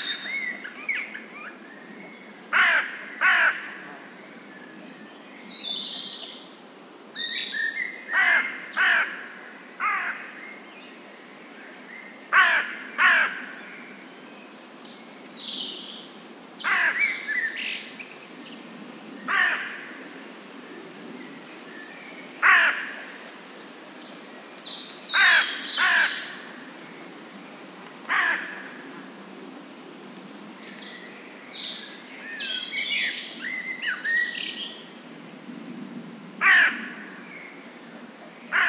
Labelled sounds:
Carrion Crow (Corvus corone)
- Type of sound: alarm call